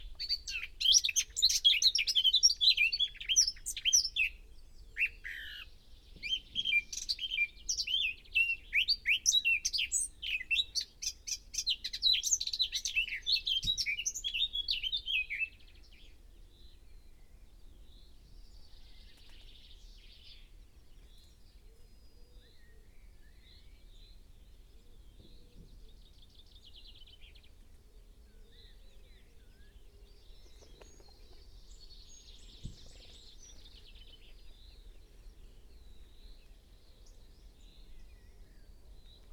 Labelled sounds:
Eurasian Blackcap (Sylvia atricapilla)
- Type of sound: song
- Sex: male
- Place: Ryedale District (near West Heslerton), North Yorkshire, England, United Kingdom
- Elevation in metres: 170
- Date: 2015-06-10 06:17
- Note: Blackcap song ... not filtered ... parabolic